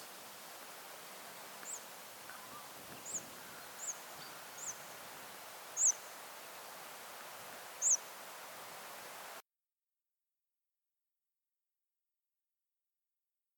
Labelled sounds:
Hawfinch (Coccothraustes coccothraustes)
- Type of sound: flight call
- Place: Essen, Antwerpen, Vlaanderen, Belgium
- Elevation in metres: 30
- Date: 2018-10-12 00:00